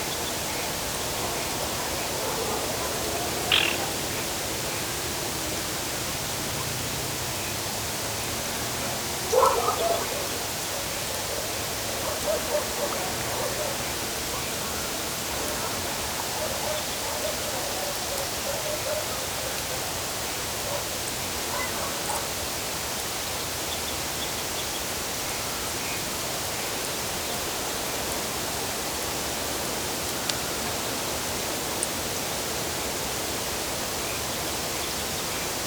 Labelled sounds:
Baillon's Crake (Zapornia pusilla)
- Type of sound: flight call, nocturnal flight call
- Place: Kabansky District, Buryatiya Republits, Russian Federation
- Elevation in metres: 460
- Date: 2019-06-22 00:00